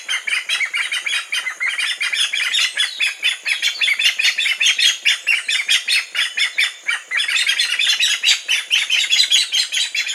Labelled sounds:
Woodford's Rail (Hypotaenidia woodfordi)
- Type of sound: song